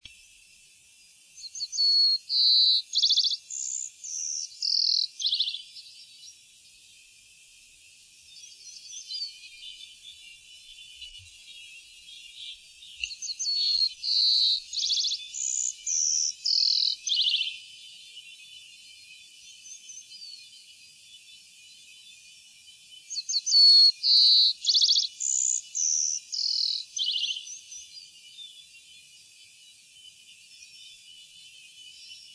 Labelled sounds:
Plumbeous Sierra Finch (Geospizopsis unicolor)
- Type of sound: song
- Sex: male
- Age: adult
- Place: Luján de Cuyo Department, Mendoza Province, Argentina
- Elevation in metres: 2300
- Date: 2005-12-11 11:00
- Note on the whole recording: Songs of a perched male bird. Some sounds suggest mimicry. Bird found near horse corral with many Rosa eglanteria shrubs